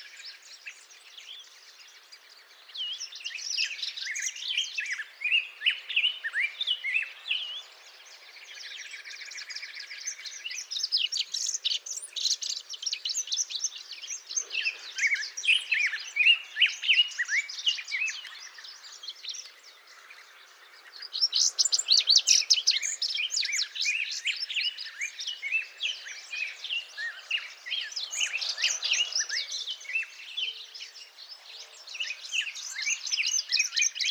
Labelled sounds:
Black-headed Grosbeak (Pheucticus melanocephalus)
- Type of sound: song